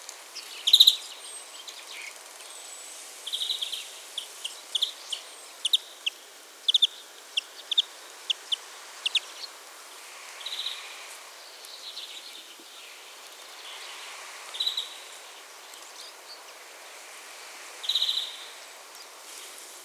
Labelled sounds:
European Greenfinch (Chloris chloris)
- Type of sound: flight call
- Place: Włodawa (near Żłobek), włodawski, lubelskie, Poland
- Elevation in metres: 160
- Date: 2019-03-21 09:00